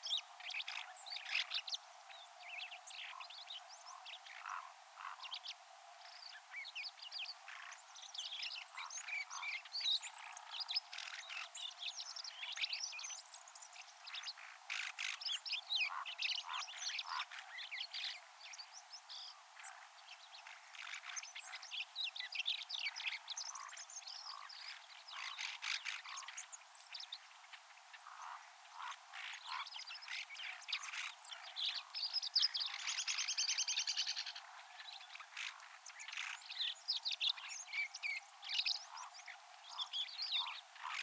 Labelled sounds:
Lark Sparrow (Chondestes grammacus)